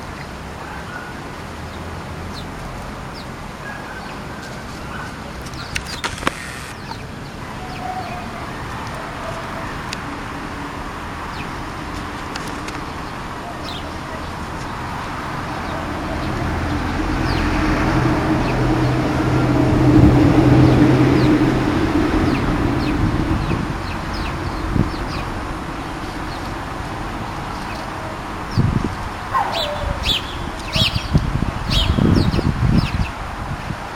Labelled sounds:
House Sparrow (Passer domesticus)
- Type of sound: call